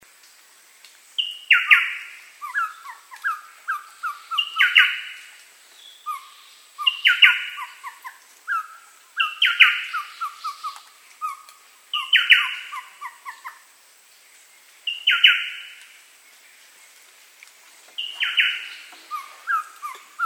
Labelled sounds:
Blackish-grey Antshrike (Thamnophilus nigrocinereus)
- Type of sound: song
- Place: Ihlas Anavilhanas, Rio Negro, State of Amazonas, Brazil
- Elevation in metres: 20
- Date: 2015-09-12 11:00
- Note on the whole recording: Song in response to playback from a pair (same as in XC287003), with the female giving the higher-pitched song, about 3-4m up in dense vines at edge of flooded forested island beside blackwater channel. Simultaneously recorded by Bret Whitney